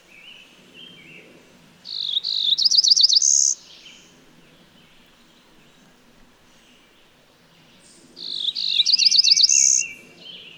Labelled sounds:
Cerulean Warbler (Setophaga cerulea)
- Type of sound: song